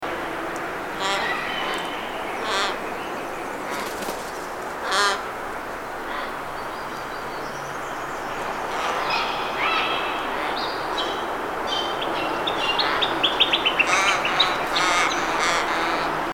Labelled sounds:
Little Raven (Corvus mellori)
- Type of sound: call
- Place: Yea Wetlands, Victoria, Australia
- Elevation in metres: 170
- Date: 2015-10-13 12:00